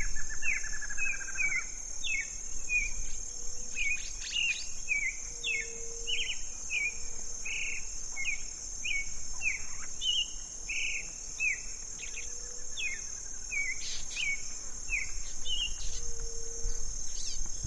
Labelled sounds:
Creamy-bellied Thrush (Turdus amaurochalinus)
- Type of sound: song